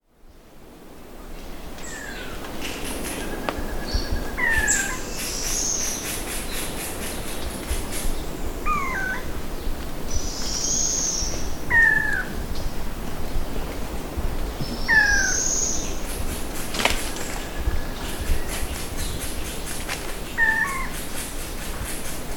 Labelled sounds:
Black-crowned Antshrike (Thamnophilus atrinucha)
- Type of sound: call
- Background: Plain Xenops (Xenops minutus), Red-tailed squirrel (Sciurus granatensis)
- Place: Puerto Vargas Trail, Cahuita National Park, Limón, Costa Rica
- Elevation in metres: 20
- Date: 2021-10-14 11:18
- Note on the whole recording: Habitat: old growth swampy forest